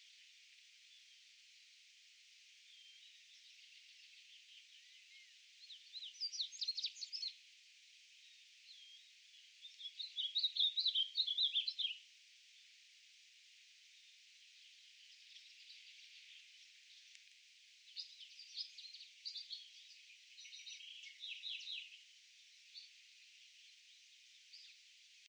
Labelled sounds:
Ultramarine Grosbeak (Cyanoloxia brissonii)
- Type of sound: song